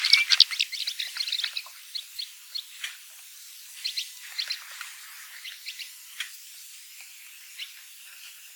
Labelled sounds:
Greater Short-toed Lark (Calandrella brachydactyla)
- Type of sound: flight call
- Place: Hyères, Var, Provence-Alpes-Côte d'Azur, France
- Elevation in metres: 0
- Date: 2017-04-26 08:00